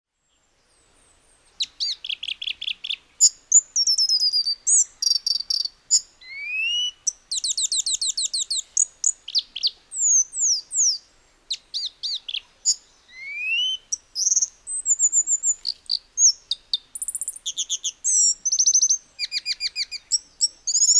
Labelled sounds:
Cassin's Flycatcher (Muscicapa cassini)
- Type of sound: song
- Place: Kibale National Park, Western Region, Uganda
- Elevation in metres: 1300
- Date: 2018-07-25 17:30
- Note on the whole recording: song in response to playback from one of a pair sitting together on a small branch just over a stream through secondary woodland